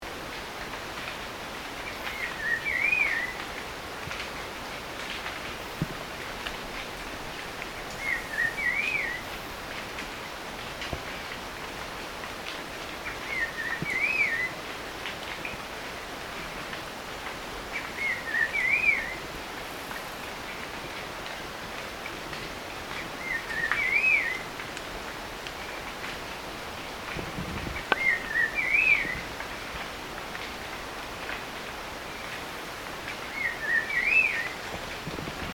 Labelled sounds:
Slate-colored Grosbeak (Saltator grossus)
- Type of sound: soft song, song
- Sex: male
- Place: Cristalino Jungle Lodge-Francisco Trail, Alta Floresta, State of Mato Grosso, Brazil
- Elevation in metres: 260
- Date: 2018-11-07 11:00
- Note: Bird was quite close, about 25ft, but was singing typical song very softly